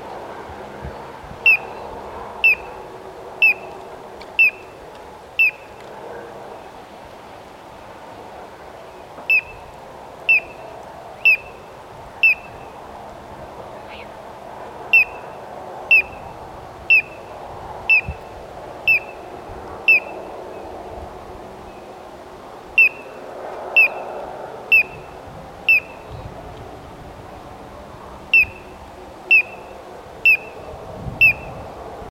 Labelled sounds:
Double-collared Crescentchest (Melanopareia bitorquata)
- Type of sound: song